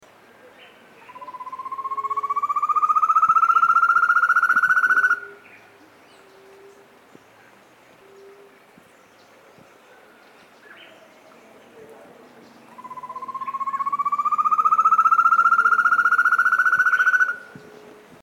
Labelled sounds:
Rufous-tailed Antthrush (Chamaeza ruficauda)
- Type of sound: song
- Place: Itatiaia NP, RJ, Brazil
- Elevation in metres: 1700
- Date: 2010-08-27 06:57
- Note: Wow, wonderfully seen at around 15m. First ever seen Chamaeza, what a pattern!